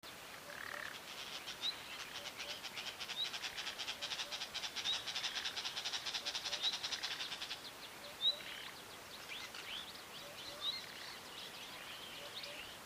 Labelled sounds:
Woodchat Shrike (Lanius senator)
- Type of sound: alarm call
- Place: cerca del real de la jara, sevilla, andalucía, Spain
- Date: 2015-06-17